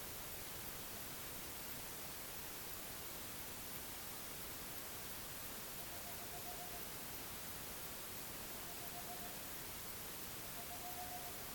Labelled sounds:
Boreal Owl (Aegolius funereus)
- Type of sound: song